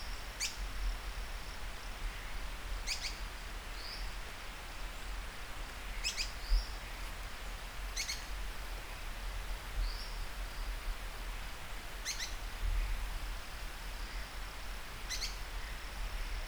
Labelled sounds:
White-throated Spadebill (Platyrinchus mystaceus)
- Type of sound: call
- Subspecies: cancromus
- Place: Lavras, Rio Bonito, Rio de Janeiro, Brazil
- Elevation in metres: 320
- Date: 2020-02-29 07:30